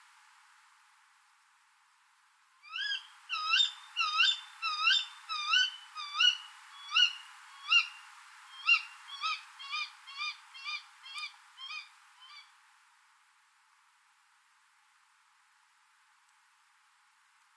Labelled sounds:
Tawny Owl (Strix aluco)
- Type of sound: call
- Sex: female
- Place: Bobingen / Schwettinger -in Bayern, Germany
- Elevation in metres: 516
- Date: 2019-09-24